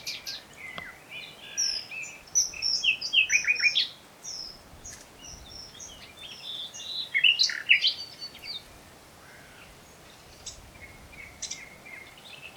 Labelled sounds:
Common Nightingale (Luscinia megarhynchos)
- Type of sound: song